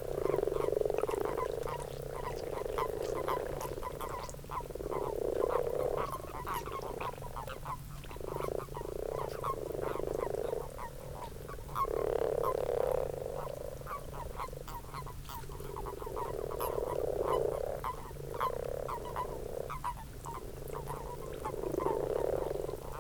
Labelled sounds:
Common Frog (Rana temporaria)
- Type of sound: advertisement call